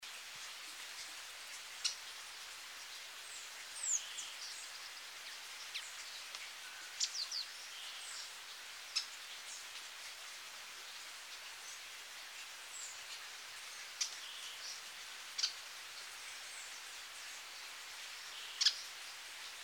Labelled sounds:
Oustalet's Tyrannulet (Phylloscartes oustaleti)
- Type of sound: call
- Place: Brazil São Luís do Paraitinga, SP, Brazil
- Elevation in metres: 1100
- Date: 2010-09-07 08:35